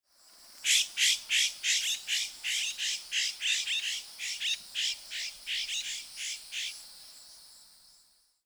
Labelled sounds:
Florida Scrub Jay (Aphelocoma coerulescens)
- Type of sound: call
- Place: Ocala National Forest, Fort McCoy, Florida, United States
- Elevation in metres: 30
- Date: 2022-06-15 13:17